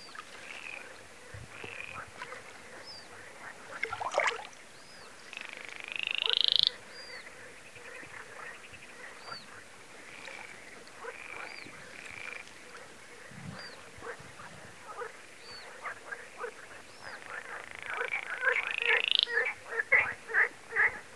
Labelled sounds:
Baillon's Crake (Zapornia pusilla)
- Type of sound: song